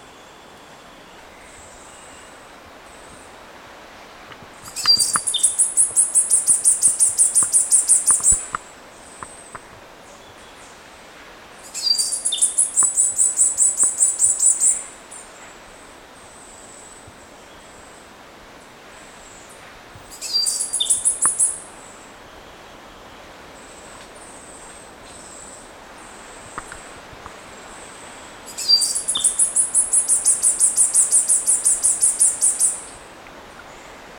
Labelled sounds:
Slate-colored Seedeater (Sporophila schistacea)
- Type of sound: song